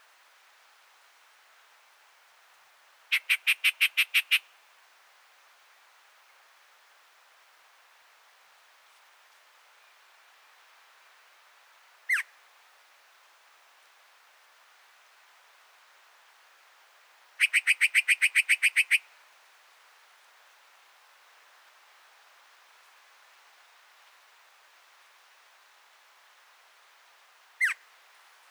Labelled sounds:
Yellow-breasted Chat (Icteria virens)
- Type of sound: song